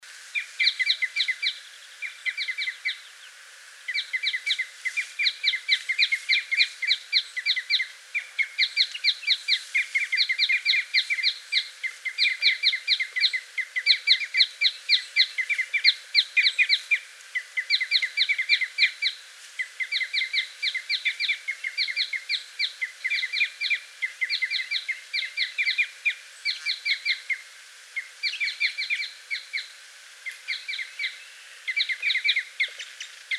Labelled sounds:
Red Crossbill (Loxia curvirostra)
- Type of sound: alarm call
- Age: adult, juvenile
- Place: Svista, Vallentuna Municipality, Stockholms län, Sweden
- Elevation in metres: 20
- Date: 2009-07-25 13:00
- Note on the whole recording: Red crossbill, type N4, excitement call and very few flight calls. Sounds from a family feeding in our garden for some days. Telinga microphone + Zoom H4n